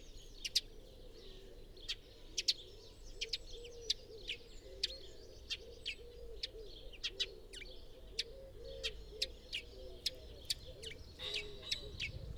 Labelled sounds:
Eurasian Tree Sparrow (Passer montanus)